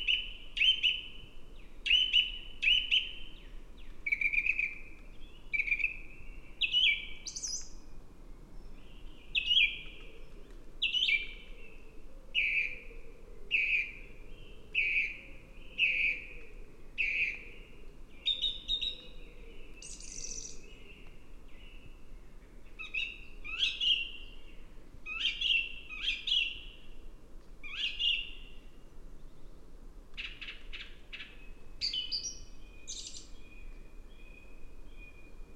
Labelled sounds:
Song Thrush (Turdus philomelos)
- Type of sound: song